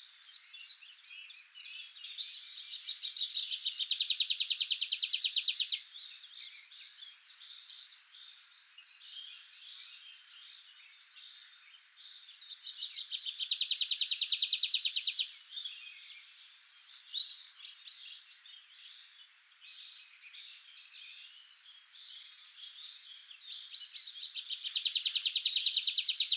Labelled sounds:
Tree Pipit (Anthus trivialis)
- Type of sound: song